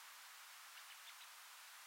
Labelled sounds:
Ring Ouzel (Turdus torquatus)
- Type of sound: nocturnal flight call
- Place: Tombeek Kerkstraat (near Overijse), Vlaams-Brabant, Vlaanderen, Belgium
- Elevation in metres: 50
- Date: 2020-04-18 03:17